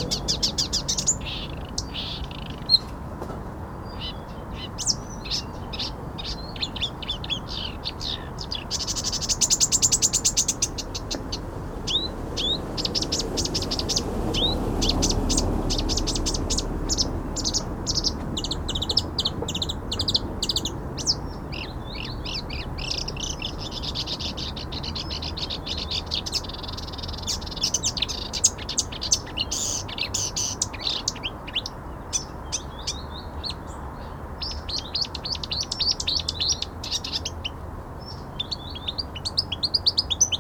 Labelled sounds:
Marsh Warbler (Acrocephalus palustris)
- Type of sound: song